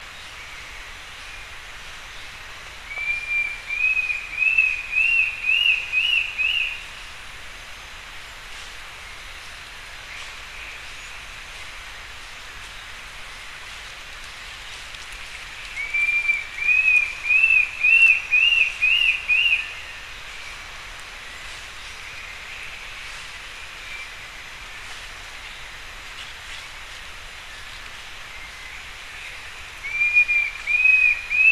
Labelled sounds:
Tufted Antshrike (Mackenziaena severa)
- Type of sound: song
- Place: Boa Nova humid area, Bahia, Brazil
- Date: 2004-02-05 16:30
- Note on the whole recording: ID certainty 100%. (Archiv. tape 308 side A track 29 seq. A)